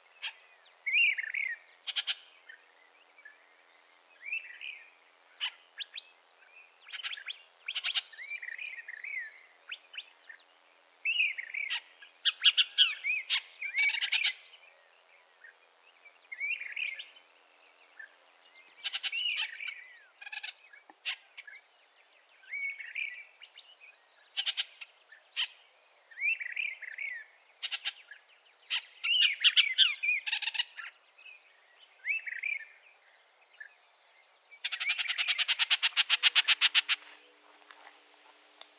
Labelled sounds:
Bullock's Oriole (Icterus bullockii)